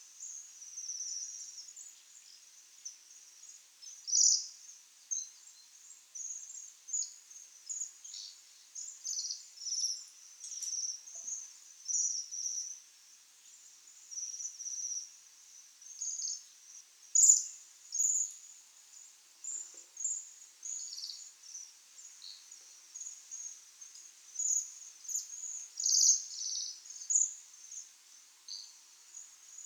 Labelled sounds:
Bohemian Waxwing (Bombycilla garrulus)
- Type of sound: song